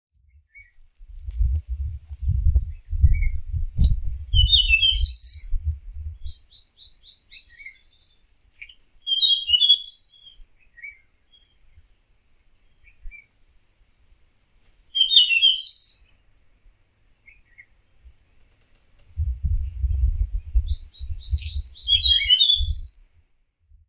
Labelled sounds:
Tickell's Blue Flycatcher (Cyornis tickelliae)
- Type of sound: song
- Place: Melakadi, Bhavnagar, Gujarat, India
- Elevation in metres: 130
- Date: 2021-06-09 09:30